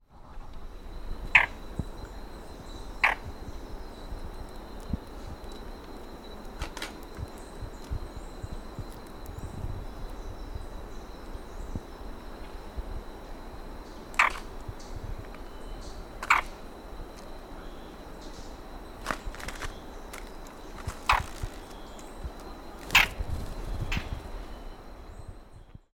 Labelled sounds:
Black-billed Treehunter (Thripadectes melanorhynchus)
- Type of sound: call
- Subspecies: melanorhynchus
- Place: Wildsumaco, 5km NW Guagua Sumaco, Napo, Ecuador
- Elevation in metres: 1400
- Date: 2022-10-14 06:25
- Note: Soft calls given while foraging at the moth light